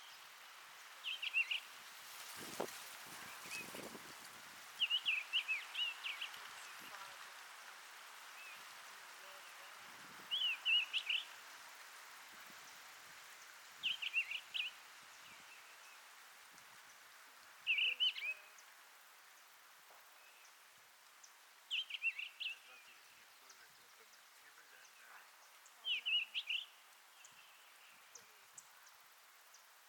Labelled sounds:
Eastern Bluebird (Sialia sialis)
- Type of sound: song